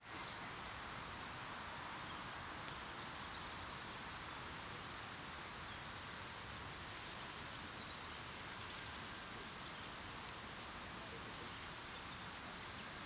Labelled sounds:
Water Pipit (Anthus spinoletta)
- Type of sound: flight call
- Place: Leusden, Leusden, Utrecht, Netherlands
- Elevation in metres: 10
- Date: 2020-10-03 09:02